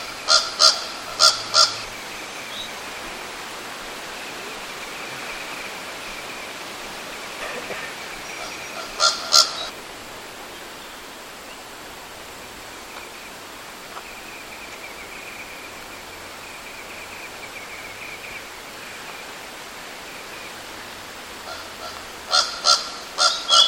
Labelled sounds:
Long-billed Crow (Corvus validus)
- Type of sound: call
- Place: Buli Road, East Halmahera, North Maluku, Indonesia
- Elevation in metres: 550
- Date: 2014-09-20 10:00